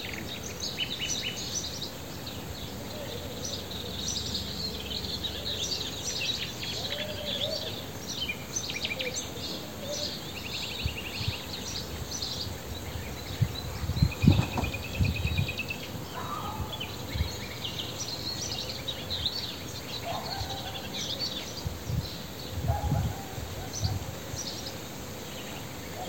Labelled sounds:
Melodious Warbler (Hippolais polyglotta)
- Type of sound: song